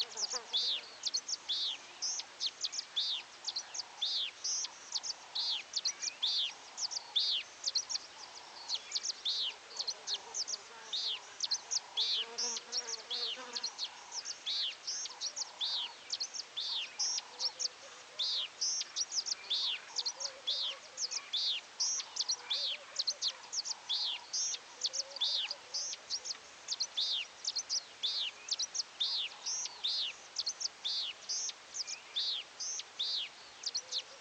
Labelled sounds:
Fawn-colored Lark (Calendulauda africanoides)
- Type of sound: song